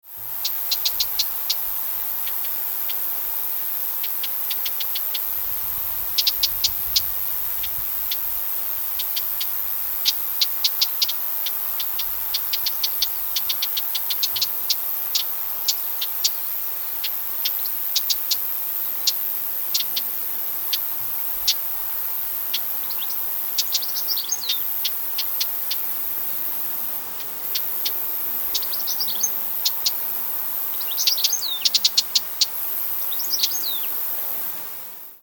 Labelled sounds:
Common Whitethroat (Curruca communis)
- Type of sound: juveniles
- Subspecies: communis
- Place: Send, Surrey, England 15 alarm call, alarm calls of an adult and, United Kingdom
- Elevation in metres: 2
- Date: 2009-07-25 09:30